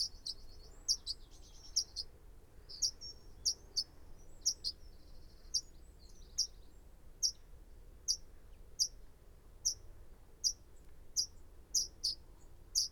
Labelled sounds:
Yellowhammer (Emberiza citrinella)
- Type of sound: call